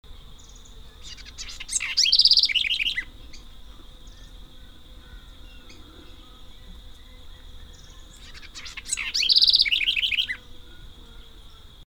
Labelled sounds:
House Wren (Troglodytes aedon)
- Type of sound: song
- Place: Boa Nova, BA - dry forest, Brazil
- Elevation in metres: 650
- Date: 2002-07-25 06:45
- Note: mata de cipó